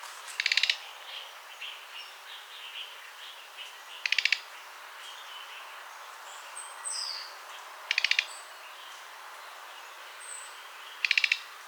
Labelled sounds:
Mugimaki Flycatcher (Ficedula mugimaki)
- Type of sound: call
- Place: Pak Sha O, Sai Kung District, New Territories, Hong Kong, China
- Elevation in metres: 70
- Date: 2021-11-27 09:30
- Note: Evergreen broadleaf secondary forest. Normalised, 24dB HP at 1kHz